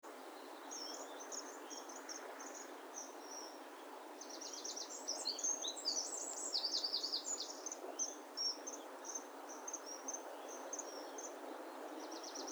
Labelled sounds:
Common Kingfisher (Alcedo atthis)
- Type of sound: alarm call, call
- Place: Bobingen / Schwettinger -in Bayern, Germany
- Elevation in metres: 516
- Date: 2019-02-27 06:30
- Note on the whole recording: at a little pond at the edge of farm fields to mixed forest.. --sound was trapped-- ((place : KUSApoleW-WfeldSumINatthisECK )) all birds of this timer rcording birdering task 02-2019 see here . background: traffic- ..and industry noise